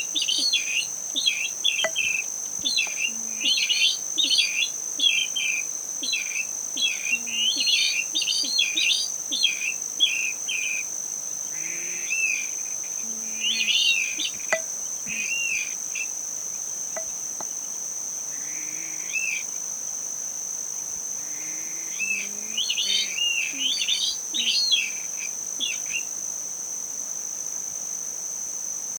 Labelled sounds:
Plumbeous Rail (Pardirallus sanguinolentus)